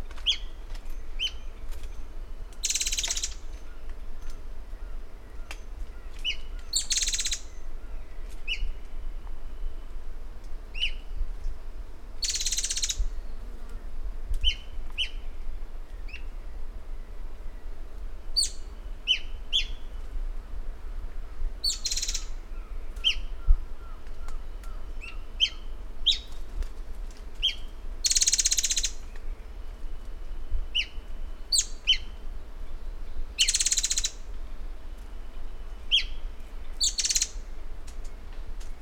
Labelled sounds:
Ferruginous Antbird (Drymophila ferruginea)
- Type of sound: call